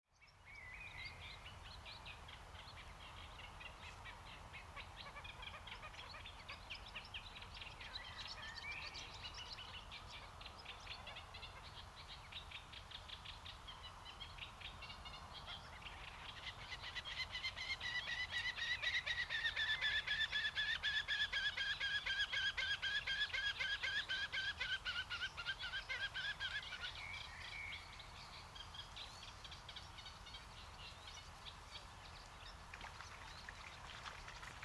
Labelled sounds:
Horned Grebe (Podiceps auritus)
- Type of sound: call, duet
- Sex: female, male
- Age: adult
- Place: Nyköping Municipality, Södermanlands län, Sweden
- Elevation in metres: 20
- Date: 2022-06-11